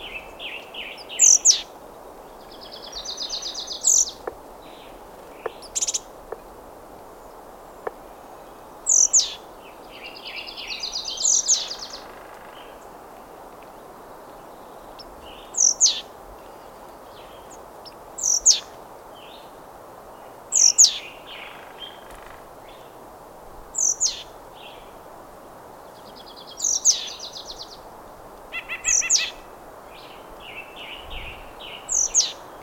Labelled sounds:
Mexican Chickadee (Poecile sclateri)